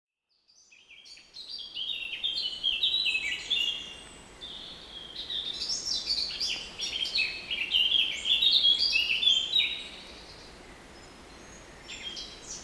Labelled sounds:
Eurasian Blackcap (Sylvia atricapilla)
- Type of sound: song
- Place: Pécs, Pécs District, Baranya, Hungary
- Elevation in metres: 480
- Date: 2017-05-11 13:30